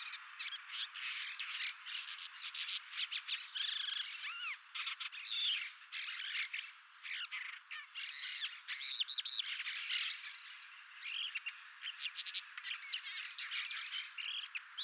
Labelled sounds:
White-banded Mockingbird (Mimus triurus)